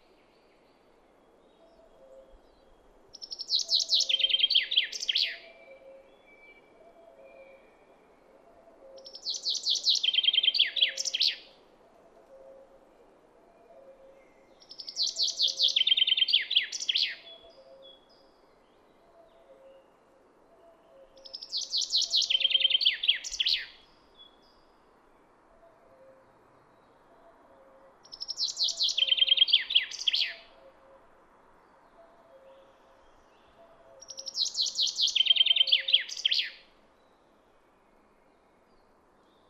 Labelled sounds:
Common Chaffinch (Fringilla coelebs)
- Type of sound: song